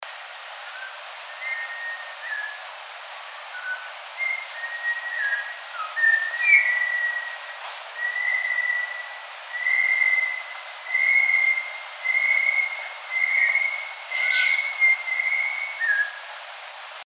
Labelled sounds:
Little Tinamou (Crypturellus soui)
- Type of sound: song
- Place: RNA El Paujil, Serrania de las Quinchas, Santander, Colombia
- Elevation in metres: 230
- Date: 2007-06-11 16:32